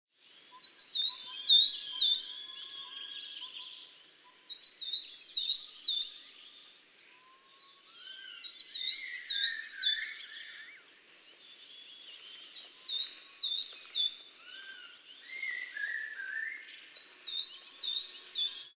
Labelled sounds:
Bar-throated Minla (Actinodura strigula)